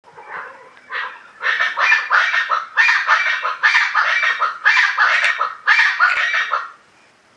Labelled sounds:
Scaled Chachalaca (Ortalis squamata)
- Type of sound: song
- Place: Florianópolis, Pousada sitio dos tucanos, Santa Catarina, Brazil
- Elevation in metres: 20
- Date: 2018-04-13 06:39